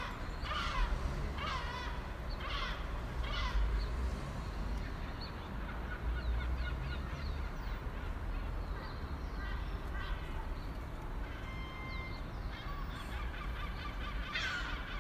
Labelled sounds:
Kelp Gull (Larus dominicanus)